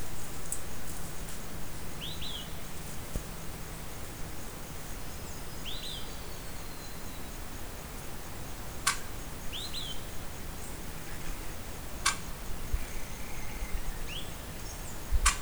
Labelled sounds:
Long-tailed Tyrant (Colonia colonus)
- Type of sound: call, song
- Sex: male
- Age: adult
- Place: Bocaina de Minas, Minas Gerais, Brazil
- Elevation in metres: 1100
- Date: 2023-07-15 07:00